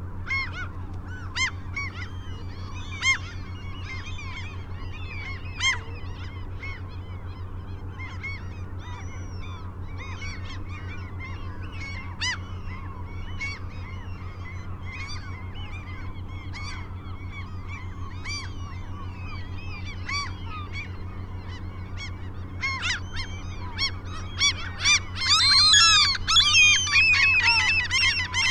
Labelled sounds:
Common Gull (Larus canus)